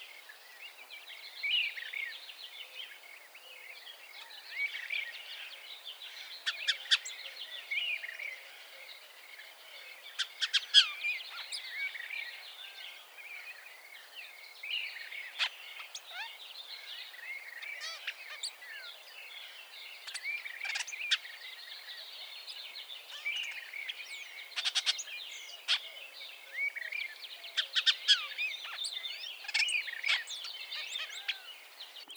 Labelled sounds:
Bullock's Oriole (Icterus bullockii)